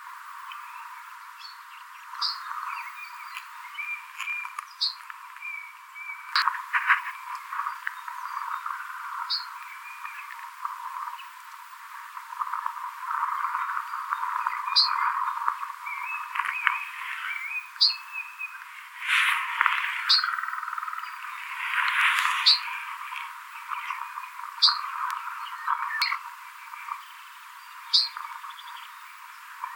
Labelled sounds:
Yellowhammer (Emberiza citrinella)